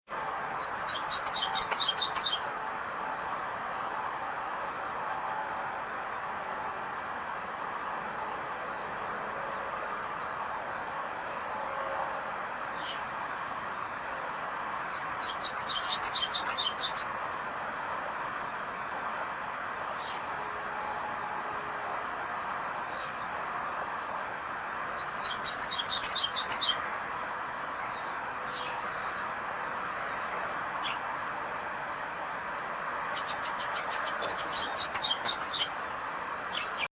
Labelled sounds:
Common Yellowthroat (Geothlypis trichas)
- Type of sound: song
- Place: Albuquerque, New Mexico along Rio Grande, United States
- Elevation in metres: 1520
- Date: 2011-07-29
- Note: Recorded along Rio Grande just south of I-40 on a bank with dense coyote willow and Russian olive thickets